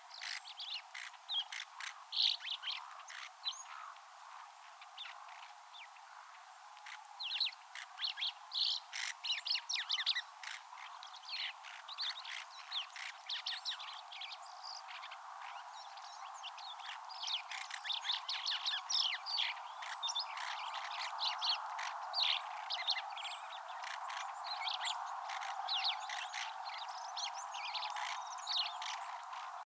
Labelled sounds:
Lark Sparrow (Chondestes grammacus)